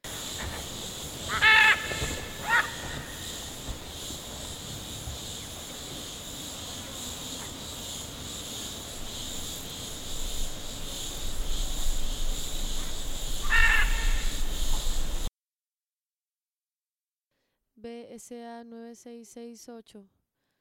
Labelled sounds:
Military Macaw (Ara militaris)
- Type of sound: song
- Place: Colombia Ecoparque Los Besotes, Valledupar, Cesar, Colombia
- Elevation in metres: 500
- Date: 2002-07-11